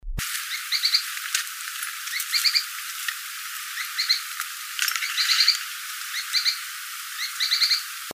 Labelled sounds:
Spix's Spinetail (Synallaxis spixi)
- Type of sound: song
- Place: Reserva Ecológica Costanera Sur, Buenos Aires, Argentina
- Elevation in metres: 0
- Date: 2015-10-03 14:30